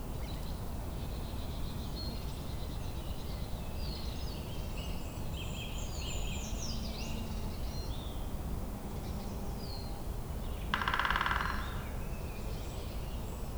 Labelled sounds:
Great Spotted Woodpecker (Dendrocopos major)